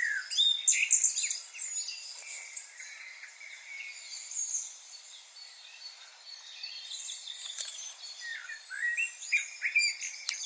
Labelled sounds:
Common Blackbird (Turdus merula)
- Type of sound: song